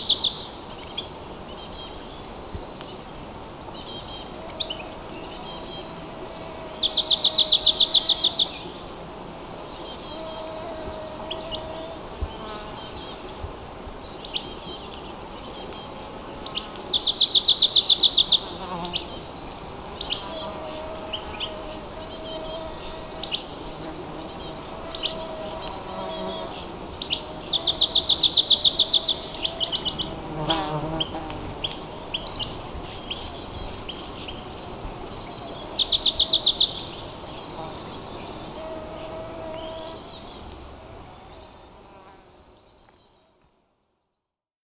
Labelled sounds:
Cirl Bunting (Emberiza cirlus)
- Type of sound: song